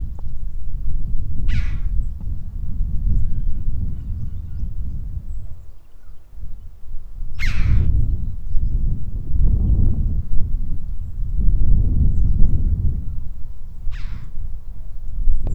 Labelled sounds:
Red-billed Chough (Pyrrhocorax pyrrhocorax)
- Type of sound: call, song
- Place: Rossa do Veiga, Portugal
- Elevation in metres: 20
- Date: 2022-11-17 07:50